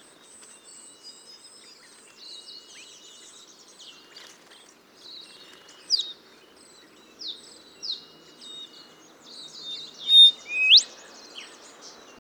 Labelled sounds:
Australian Golden Whistler (Pachycephala pectoralis)